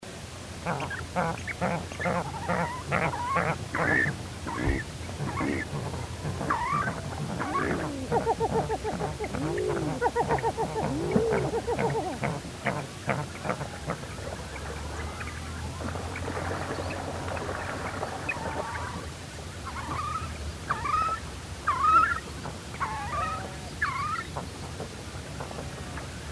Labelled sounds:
Giant Coot (Fulica gigantea)
- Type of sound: call
- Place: Jujuy: Lagunilla de Pozuelos, Argentina
- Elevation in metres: 3765
- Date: 2009-03-20
- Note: 3 types of display calls (most clearly heard are male calls 'hohoho' and 'rrue' at 8-12 s and 'taharrui' (female) at 20-24 s) (grunts at 4.5-5.5 s possibly also gigantea). First calls are Fulica ardesiaca. Tape ref. A 350-360